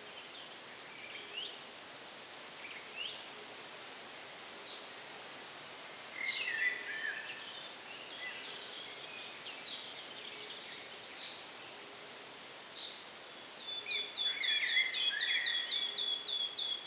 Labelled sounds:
Wood Warbler (Phylloscopus sibilatrix)
- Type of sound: song